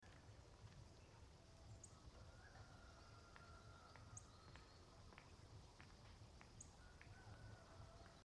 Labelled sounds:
Little Bunting (Emberiza pusilla)
- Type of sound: call
- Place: Tikjuk, West Sikkim, Sikkim, India
- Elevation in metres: 2000
- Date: 2016-02-18 06:17